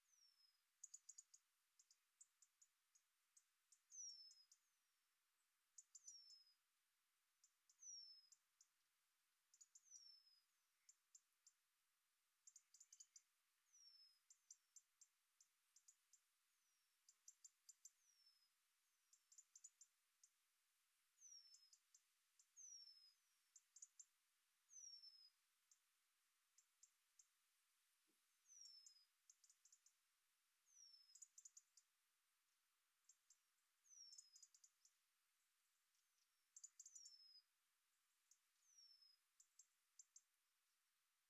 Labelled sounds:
Eurasian Penduline Tit (Remiz pendulinus)
- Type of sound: call
- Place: Caorle, Metropolitan City of Venice, Veneto, Italy
- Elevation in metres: 0
- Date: 2022-11-06 09:00